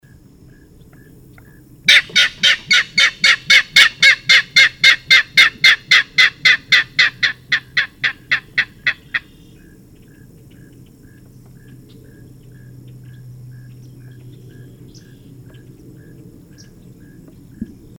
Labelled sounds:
King Rail (Rallus elegans)
- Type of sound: call
- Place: Canton, Madison County, Mississippi, United States
- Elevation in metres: 90
- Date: 2015-11-11 17:00
- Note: This bird was very close, within 2m initially and nearly blasted me out of my headphones when it first vocalized. The location is one of the few reliable places in the area for King Rail. I used playback briefly to elicit a call. The bird was in cattails (Typha sp.) just at my feet as I stood on the side of the gravel road. The bird walked out into the open very briefly and then back into the vegetation. Distance from microphone variable 1 to 3 meters. Open marsh at the upper end of Ross Barnett Reservoir, a large manmade reservoir damming the Pearl River. Expanses of cattails with some large open pools of marsh grass and open water (dimensions ~200m). No edits. Fostex FR-2 digital recorder with Sennheiser microphone and Telinga pro 22" parabolic reflector